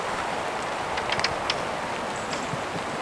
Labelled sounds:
Ring Ouzel (Turdus torquatus)
- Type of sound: call, flight call
- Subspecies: torquatus
- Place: Barns Ness, Scotland, United Kingdom
- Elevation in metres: 10
- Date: 2023-10-08 12:53